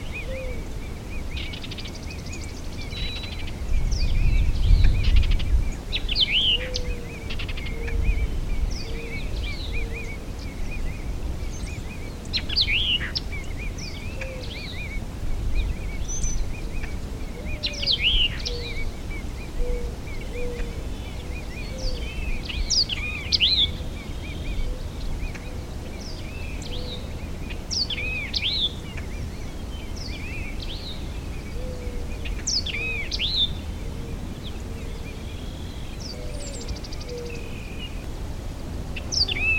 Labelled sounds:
White-eyed Vireo (Vireo griseus)
- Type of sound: song